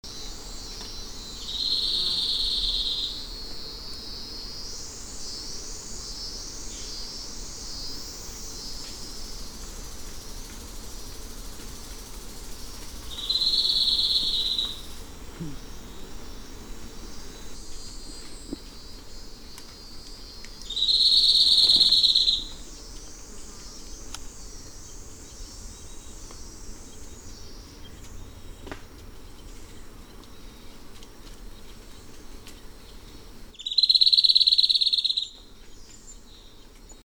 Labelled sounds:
Scalloped Antbird (Myrmoderus ruficauda)
- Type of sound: song
- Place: Estação Ecológica de Murici, Alagoas, Brazil
- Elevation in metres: 110
- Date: 2001-11-11 11:22